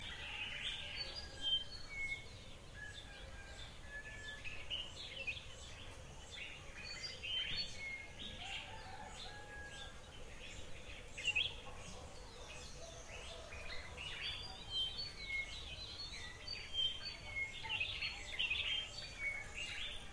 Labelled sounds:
Brown-throated Wattle-eye (Platysteira cyanea)
- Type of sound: song
- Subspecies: cyanea
- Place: Grand-Lahou, Lagunes, Ivory Coast
- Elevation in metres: 20
- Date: 2015-10-02 07:00